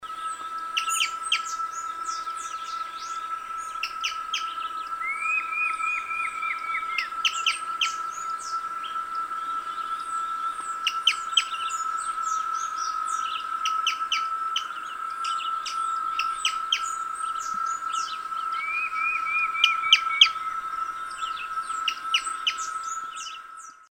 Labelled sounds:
Pearly-vented Tody-Tyrant (Hemitriccus margaritaceiventer)
- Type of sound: song
- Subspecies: wuchereri
- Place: Jeremoabo, BA. Fazenda Estreito, Brazil
- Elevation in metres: 300
- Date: 2004-03-26 05:21
- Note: Shallow canyon with caatinga woodland